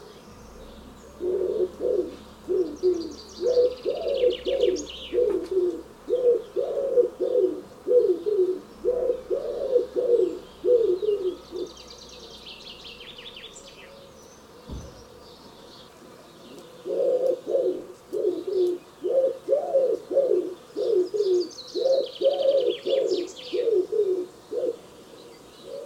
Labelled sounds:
Common Wood Pigeon (Columba palumbus)
- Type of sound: song
- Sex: male
- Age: adult
- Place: Coudray, Mayenne, Pays de la Loire, France
- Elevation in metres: 70
- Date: 2021-05-30 07:00